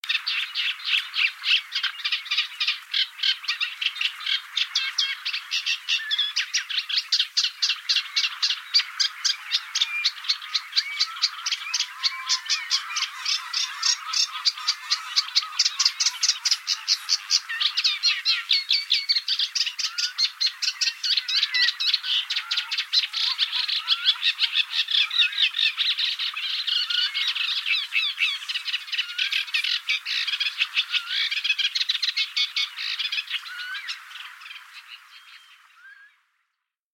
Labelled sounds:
Eurasian Reed Warbler (Acrocephalus scirpaceus)
- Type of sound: song
- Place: Chablais de Cudrefin, Switzerland
- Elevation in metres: 420
- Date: 2014-06-26 12:00